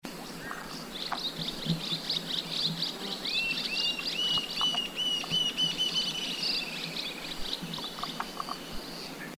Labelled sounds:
Southern Rough-winged Swallow (Stelgidopteryx ruficollis)
- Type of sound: call, two individuals
- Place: Cafelândia, São Paulo, Brazil
- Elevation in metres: 480
- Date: 2010-10-30 16:00